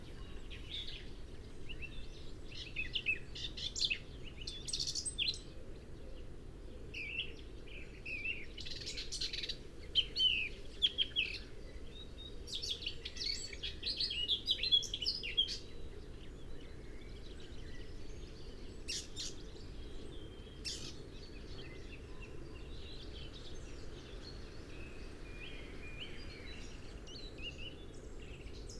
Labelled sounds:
Eurasian Blackcap (Sylvia atricapilla)
- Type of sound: song
- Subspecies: atricapilla
- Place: Ryedale District, (near West Lutton), North Yorkshire, England, United Kingdom
- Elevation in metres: 100
- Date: 2019-04-09 06:31